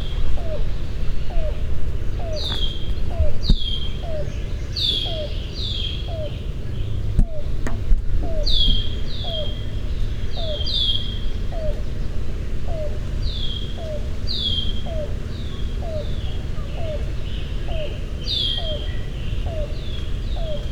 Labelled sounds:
Yellow-billed Cuckoo (Coccyzus americanus)
- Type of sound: song